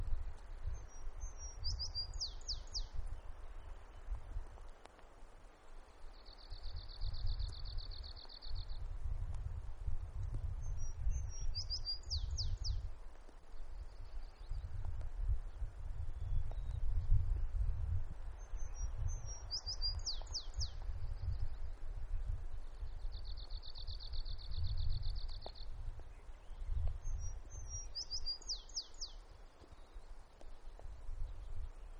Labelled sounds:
American Tree Sparrow (Spizelloides arborea)
- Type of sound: song
- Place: Walker Lake Swan Island, Alaska, United States
- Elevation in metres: 218
- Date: 2014-06-11